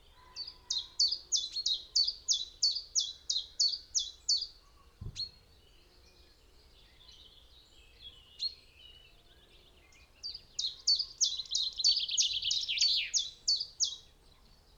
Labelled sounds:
Common Chiffchaff (Phylloscopus collybita)
- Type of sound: song